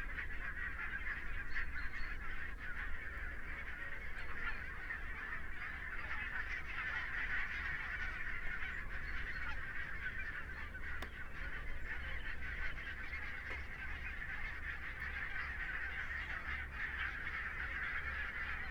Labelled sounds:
Barnacle Goose (Branta leucopsis)